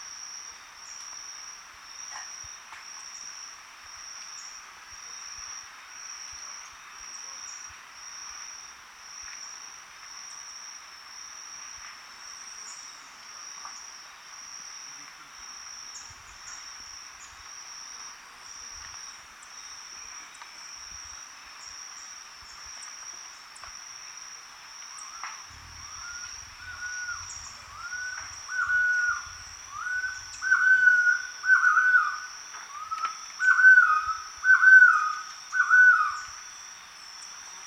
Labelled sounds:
Golden-headed Quetzal (Pharomachrus auriceps)
- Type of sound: song